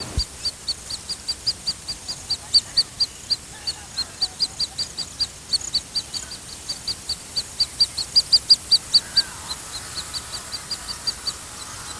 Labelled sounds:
Little Grebe (Tachybaptus ruficollis)
- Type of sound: begging call, call
- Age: juvenile
- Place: Nallambakkam, Kanchipuram, Tamil Nadu, India
- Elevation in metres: 40
- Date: 2020-09-20 09:00